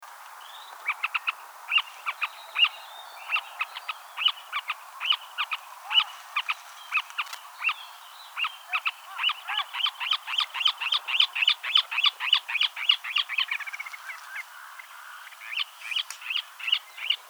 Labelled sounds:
Semipalmated Plover (Charadrius semipalmatus)
- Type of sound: Flight display
- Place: Point Barrow (base of) North Slope, Alaska, United States
- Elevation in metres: 0
- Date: 2015-06-14 22:59
- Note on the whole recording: Fairly high flight display, circling over mostly gravel and dry mud where presumably breeding. First 6-8 sec on ground